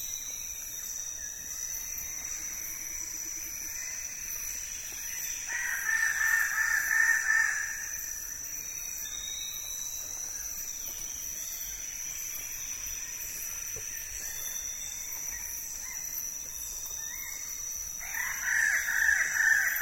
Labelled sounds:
Standardwing (Semioptera wallacii)
- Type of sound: song